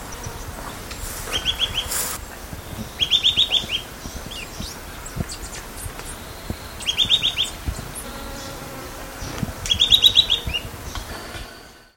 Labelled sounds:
Orange-bellied Manakin (Lepidothrix suavissima)
- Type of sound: song
- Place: La Escalera, Bolívar, Venezuela
- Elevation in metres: 1400
- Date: 2015-02-11 08:30